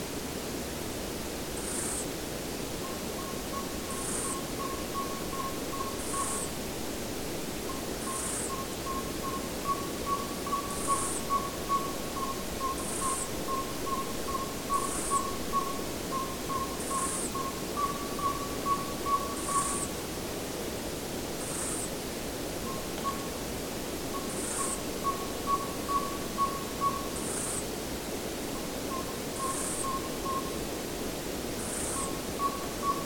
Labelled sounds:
Northern Saw-whet Owl (Aegolius acadicus)